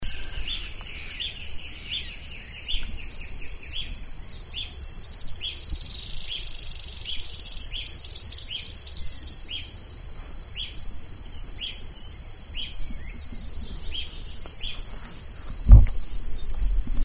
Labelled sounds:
Olive Spinetail (Cranioleuca obsoleta)
- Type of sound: song
- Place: Estancia Virocay, Virasoro, Corrientes, Argentina
- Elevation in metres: 200
- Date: 2010-12-16 7:30